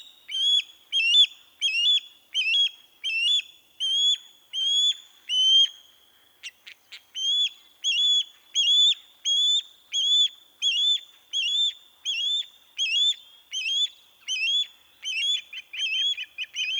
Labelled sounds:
Western Osprey (Pandion haliaetus)